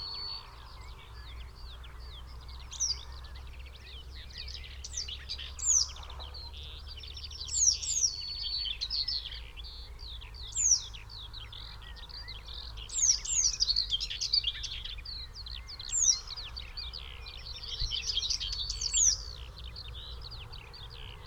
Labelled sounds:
Western Yellow Wagtail (Motacilla flava)